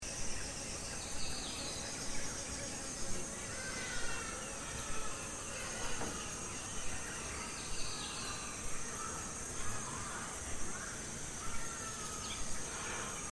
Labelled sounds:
Hadada Ibis (Bostrychia hagedash)
- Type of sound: flight call, song
- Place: Lobeke National park, Petite Savana, platform, Cameroon
- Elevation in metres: 420
- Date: 2019-03-14 06:00
- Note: I saw a male flying over the canopy , moving from the savana to the forest in regular cycles. Recording distance was 50 meters or more